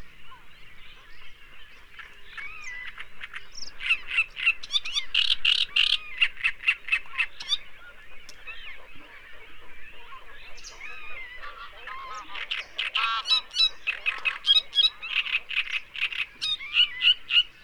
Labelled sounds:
Great Reed Warbler (Acrocephalus arundinaceus)
- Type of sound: song